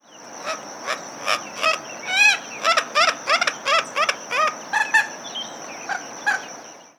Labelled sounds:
Common Moorhen (Gallinula chloropus)
- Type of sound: call
- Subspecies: pyrrhorrhoa
- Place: Etang du Gol, Saint-Louis, Reunion Island, France
- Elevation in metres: 10
- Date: 2017-09-23 17:45
- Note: High-pass filtered (400HZ, 6dB)